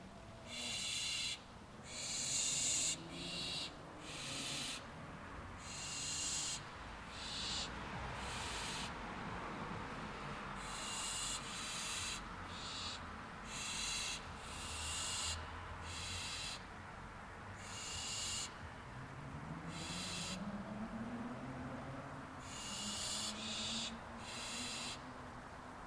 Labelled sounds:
Western Barn Owl (Tyto alba)